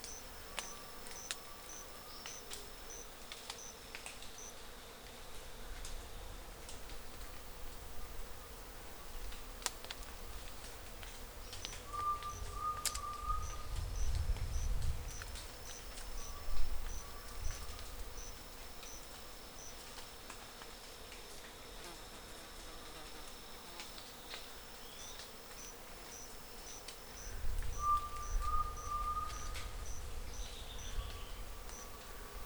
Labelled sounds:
Undulated Tinamou (Crypturellus undulatus)
- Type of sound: song